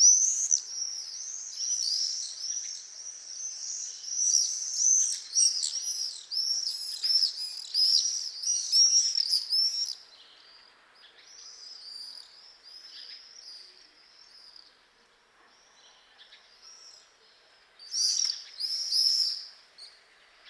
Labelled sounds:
Common Swift (Apus apus)